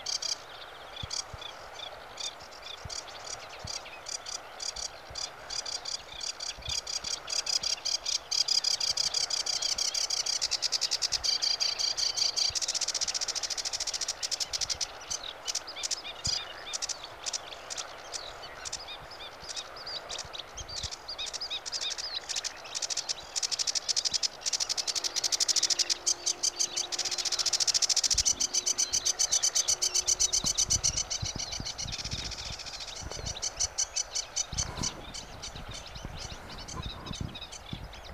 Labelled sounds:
Sedge Warbler (Acrocephalus schoenobaenus)
- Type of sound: song